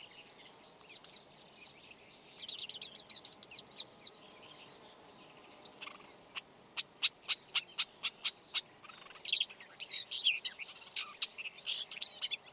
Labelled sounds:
Red-backed Shrike (Lanius collurio)